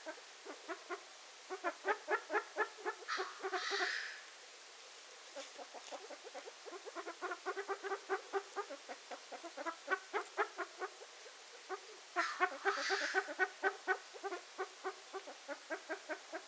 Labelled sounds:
Black Grouse (Lyrurus tetrix)